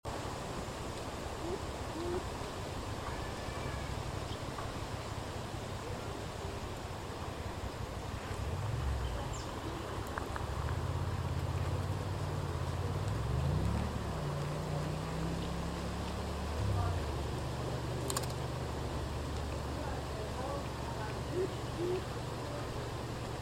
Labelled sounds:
Squatter Pigeon (Geophaps scripta)
- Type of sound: call
- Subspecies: peninsulae
- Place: Granite Gorge, Mareeba, Queensland, Australia
- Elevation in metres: 400
- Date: 2014-09-28 15:00
- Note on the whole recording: The quiet contact calls given by adults, only audible at close range; they forage on the leftover Mareeba Rock wallaby food here and have become absurdly tame in the past couple of years